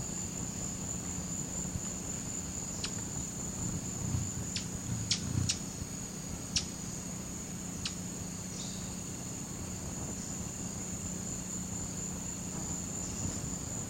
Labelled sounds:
Fiery Topaz (Topaza pyra)
- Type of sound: Tsick notes